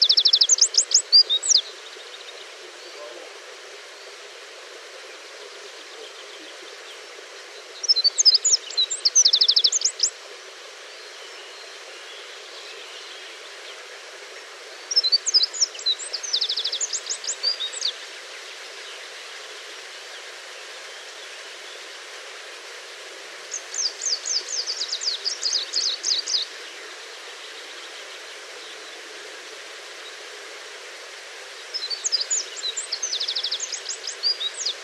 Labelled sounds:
Greenish Warbler (Phylloscopus trochiloides)